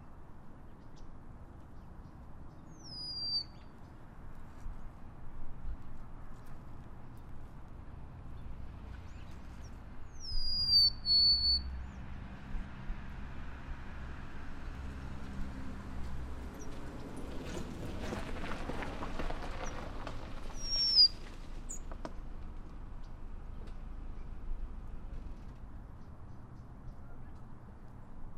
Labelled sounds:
Golden-crowned Sparrow (Zonotrichia atricapilla)
- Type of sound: individuals